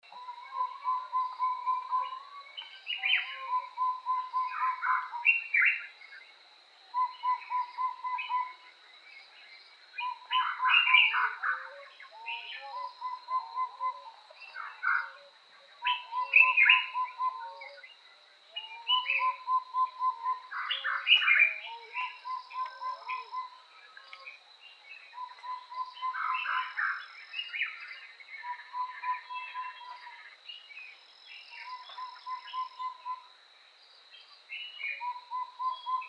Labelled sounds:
White-spotted Flufftail (Sarothrura pulchra)
- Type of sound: song
- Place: Bigodi Swamp, southeast of Kibale NP, Bunyoro, Uganda
- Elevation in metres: 1200
- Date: 2015-03-06 07:08